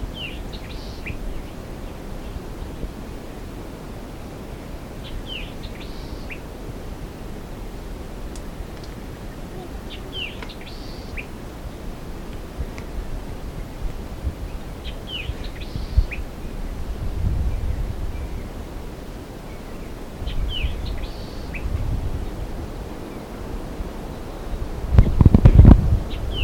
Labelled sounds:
White-eyed Vireo (Vireo griseus)
- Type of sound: song